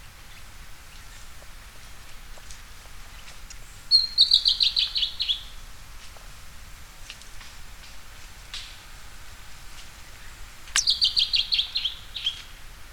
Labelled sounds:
Bertoni's Antbird (Drymophila rubricollis)
- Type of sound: song